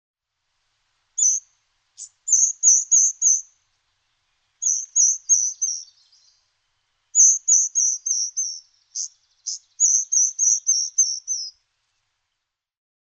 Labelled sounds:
Common Jery (Neomixis tenella)
- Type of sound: song
- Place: Andasibe-Mantadia National Park, Toamasina, Madagascar
- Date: 2012-10-26 12:00